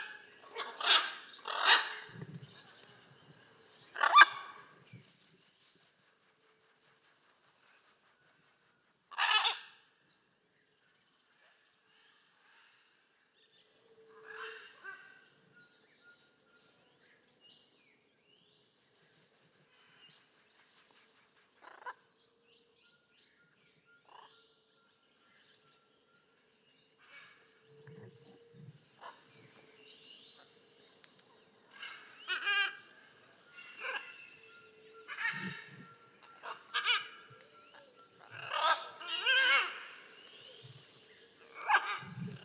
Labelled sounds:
Military Macaw (Ara militaris)
- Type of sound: call